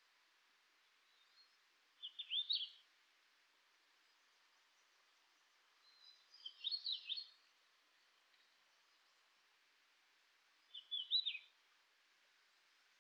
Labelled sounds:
Bianchi's Warbler (Phylloscopus valentini)
- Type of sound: song